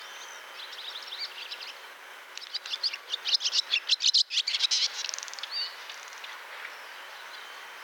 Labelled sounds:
Barn Swallow (Hirundo rustica)
- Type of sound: flight call
- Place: Plaça Vila VNG - Catalunya, Spain
- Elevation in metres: 20
- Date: 2022-04-15 08:32